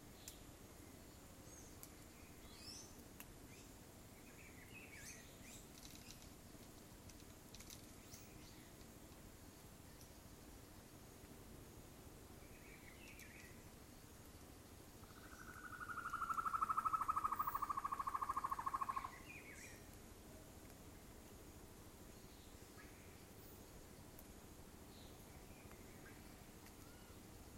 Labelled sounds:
Masked Antpitta (Hylopezus auricularis)
- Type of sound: song